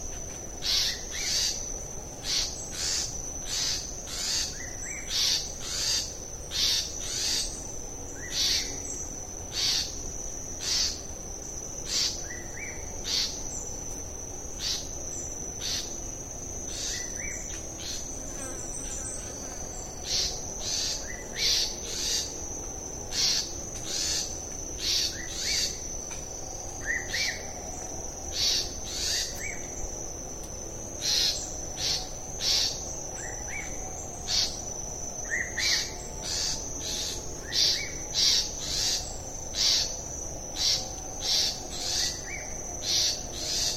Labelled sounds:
Flores Monarch (Symposiachrus sacerdotum)